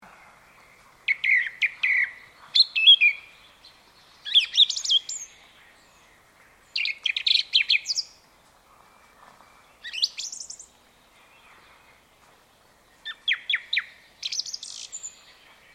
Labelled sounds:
Song Thrush (Turdus philomelos)
- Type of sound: song
- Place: Mörkö, Södermanland, Sweden
- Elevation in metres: 0
- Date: 2016-04-15 00:00
- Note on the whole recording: SNR 53dB(ISO/ITU). Obs på Artportalen